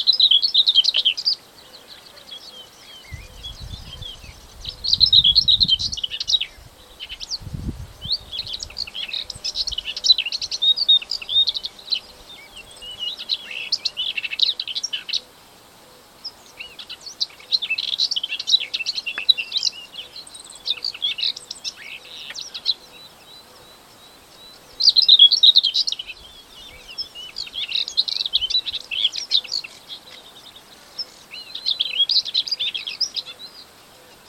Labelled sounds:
Common Whitethroat (Curruca communis)
- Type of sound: song